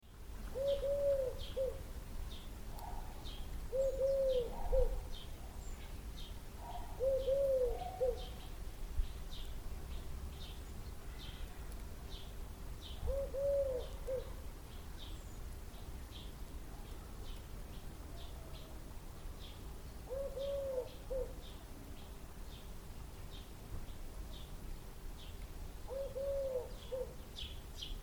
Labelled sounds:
Eurasian Collared Dove (Streptopelia decaocto)
- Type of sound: song
- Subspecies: decaocto
- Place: Logras, Péron, Ain, France
- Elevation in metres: 550
- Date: 2009-08-15